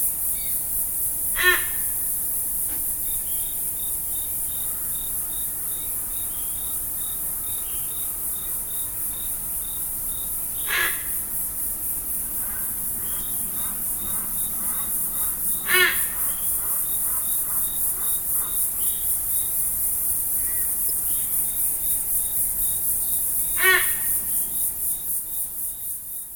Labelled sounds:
Black-and-white-casqued Hornbill (Bycanistes subcylindricus)
- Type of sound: call